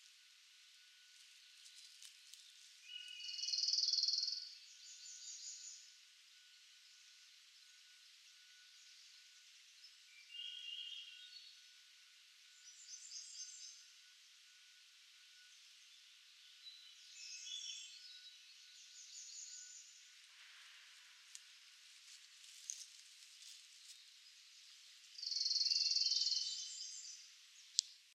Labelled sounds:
Orange-crowned Warbler (Leiothlypis celata)
- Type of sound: song